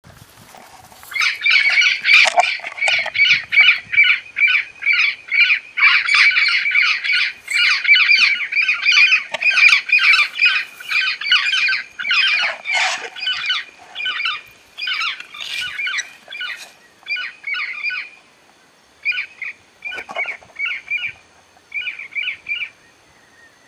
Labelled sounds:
Yellow-faced Parrot (Alipiopsitta xanthops)
- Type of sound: song
- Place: Santa Rita do Novo Destino, Goiás, Chácara Jayrson, Brazil
- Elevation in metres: 500
- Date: 2017-12-29 07:56